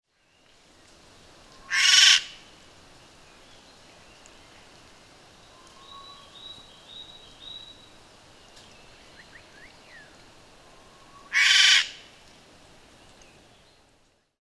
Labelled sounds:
Black-headed Jay (Garrulus lanceolatus)
- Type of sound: call
- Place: Cloud's End, Uttarakhand, India
- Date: 2019-04-18 5:54